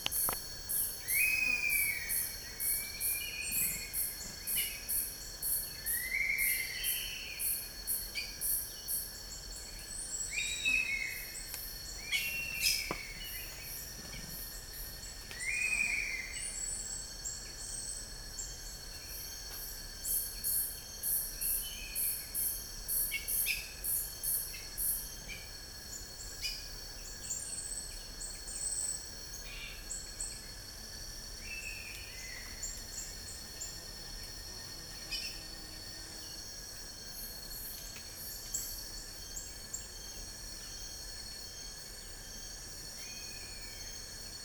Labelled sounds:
Philippine Serpent Eagle (Spilornis holospilus)
- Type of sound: call
- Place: Sibaliw Research Station Panay, Philippines
- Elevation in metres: 800
- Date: 2017-03-13 15:00